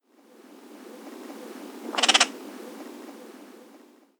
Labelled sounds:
Streak-backed Oriole (Icterus pustulatus)
- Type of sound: call, noisy chatter
- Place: Los Osos, Montana de Oro Campground, San Luis Obispo County, California, United States
- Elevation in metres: 20
- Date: 2020-11-21 10:36